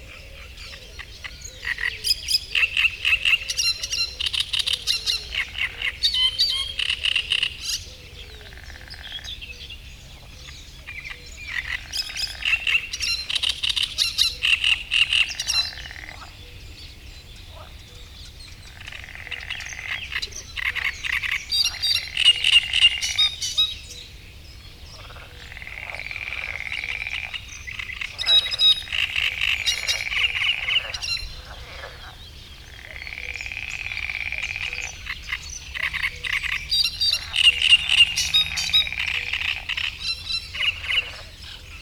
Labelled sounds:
Great Reed Warbler (Acrocephalus arundinaceus)
- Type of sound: song